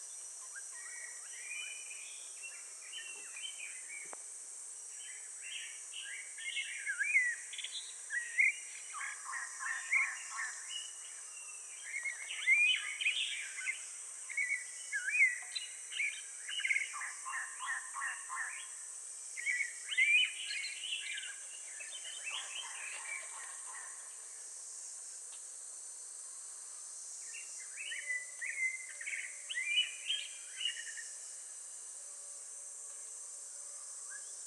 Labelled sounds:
Rufous-backed Thrush (Turdus rufopalliatus)
- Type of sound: song